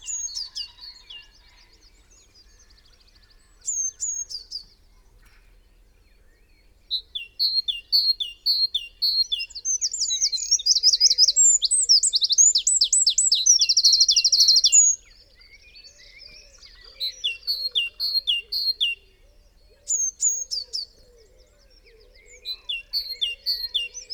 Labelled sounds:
Eurasian Wren (Troglodytes troglodytes)